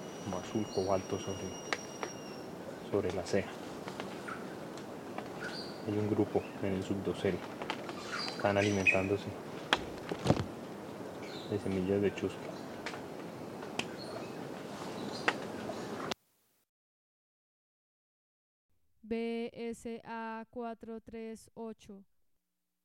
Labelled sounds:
Red-bellied Grackle (Hypopyrrhus pyrohypogaster)